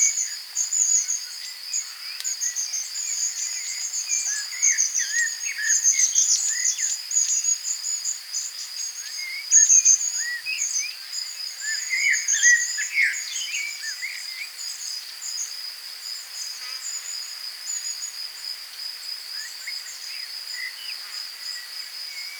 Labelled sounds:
Long-tailed Tit (Aegithalos caudatus)
- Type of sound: call